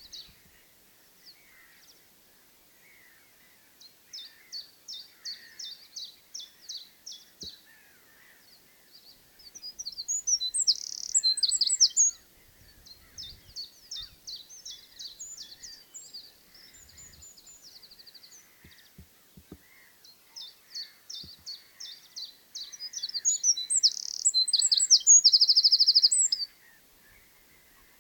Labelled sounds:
Eurasian Wren (Troglodytes troglodytes)
- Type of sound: song